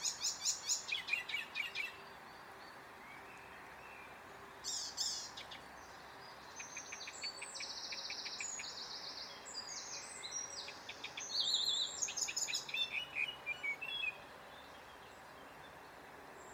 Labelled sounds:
Icterine Warbler (Hippolais icterina)
- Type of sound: song